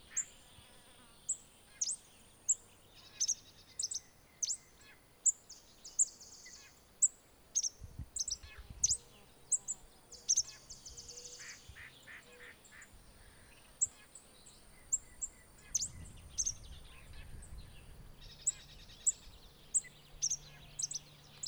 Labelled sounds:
Botteri's Sparrow (Peucaea botterii)
- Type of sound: song